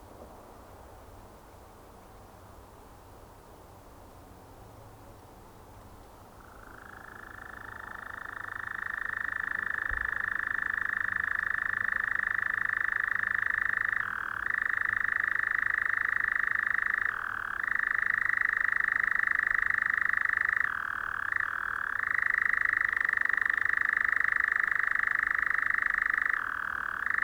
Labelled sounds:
European Nightjar (Caprimulgus europaeus)
- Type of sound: call, song
- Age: adult
- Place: Cookworthy Forest, Devon, England, United Kingdom
- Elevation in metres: 180
- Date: 2019-07-03 22:17
- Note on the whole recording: Churring sequence from a singing Nightjar. Listen carefully at the beginning and also at 7:11 you can hear the bird's wing beats as it flies. At the end of the recording the bird finishes its song with a wing-clapping display and a single call. The habitat here is conifer plantation at the boundary of mature trees and a rough area that had previously been cleared. Recorded on a beautiful, clear and warm evening with an Olympus LS-12 and Sennheiser ME66 left running. Some editing of EQ below 700 Hz to reduce the sound of farm machinery. I also made two other Nightjar recordings this evening: